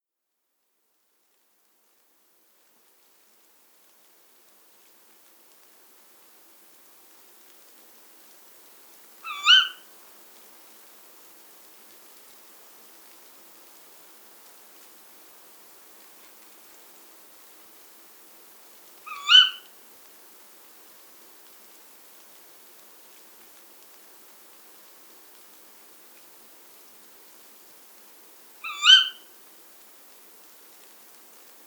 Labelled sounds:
Tawny Owl (Strix aluco)
- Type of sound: call
- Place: Uffelte, Westerveld, Drenthe, Netherlands
- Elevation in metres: 10
- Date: 2021-05-29 00:17